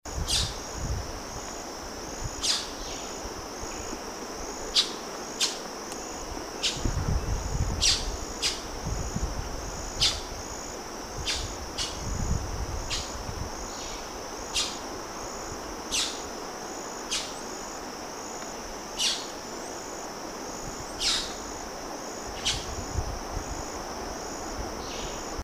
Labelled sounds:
Yellow-breasted Bowerbird (Chlamydera lauterbachi)
- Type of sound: call
- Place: below Kama Village nr Mt Hagen Enga province, Papua New Guinea
- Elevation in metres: 1500
- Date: 2009-08-07 11:00